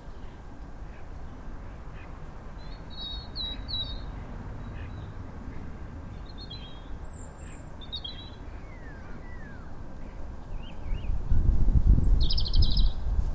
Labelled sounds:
European Robin (Erithacus rubecula)
- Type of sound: song